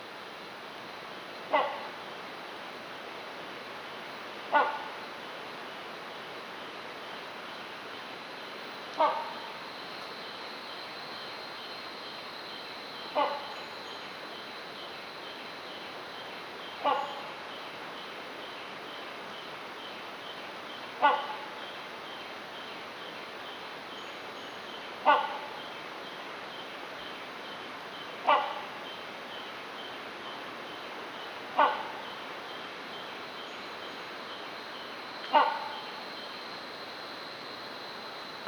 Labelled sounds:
Rhinoceros Hornbill (Buceros rhinoceros)
- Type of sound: song